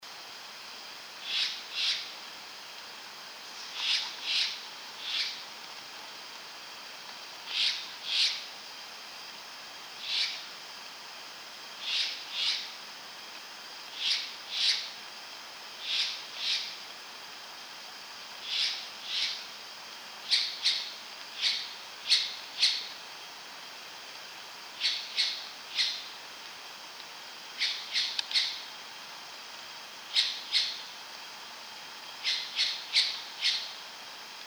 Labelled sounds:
Black-collared Jay (Cyanolyca armillata)
- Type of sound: alarm call
- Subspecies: meridana
- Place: PN Sierra Nevada (La Mucuy), Merida, Venezuela
- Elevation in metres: 2555
- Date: 2000-02-20 11:30
- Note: Three birds, vocalizations from one or two